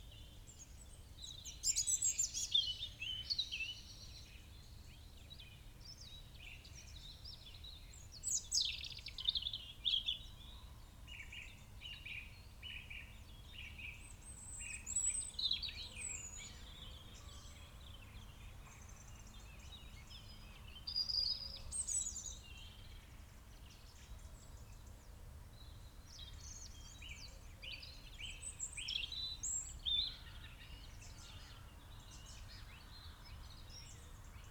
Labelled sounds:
European Robin (Erithacus rubecula)
- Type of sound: song
- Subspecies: melophilus
- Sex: male
- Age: adult
- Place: Ryedale District, (near Helperthorpe), North Yorkshire, England, United Kingdom
- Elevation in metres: 80
- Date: 2020-02-08 07:11
- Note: Robin song ... LS14 ... Rode lavalier mics ... not filtered ... background noise ... lavs clipped to twigs